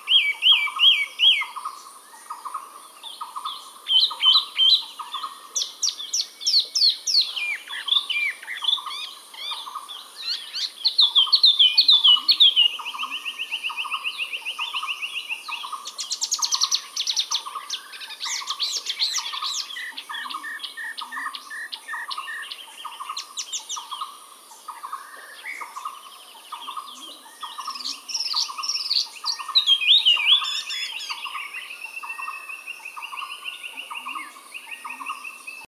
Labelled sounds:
Spot-throated Babbler (Pellorneum albiventre)
- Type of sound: song